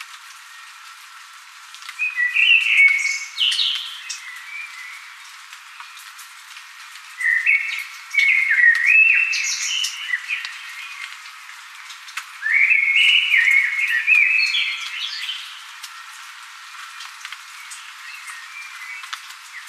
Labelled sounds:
Common Blackbird (Turdus merula)
- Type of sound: song